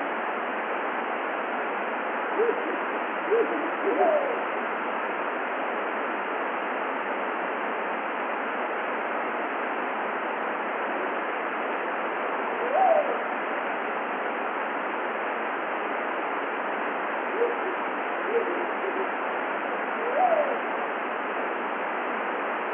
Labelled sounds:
African Wood Owl (Strix woodfordii)
- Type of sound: call